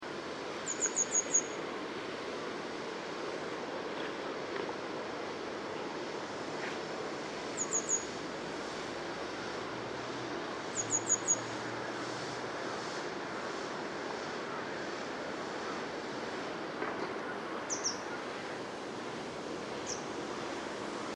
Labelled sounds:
Grey Wagtail (Motacilla cinerea)
- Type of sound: call, song
- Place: London Borough of Southwark (near London), Greater London, England, United Kingdom
- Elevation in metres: 10
- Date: 2016-04-14 06:00
- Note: singing to start with and then flies off calling